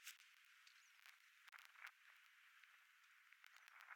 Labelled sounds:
Red-throated Pipit (Anthus cervinus)
- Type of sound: flight call
- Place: Ancumtoun, Orkney, Scotland, United Kingdom
- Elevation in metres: 10
- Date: 2023-11-01 11:30
- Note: Bird flying around calling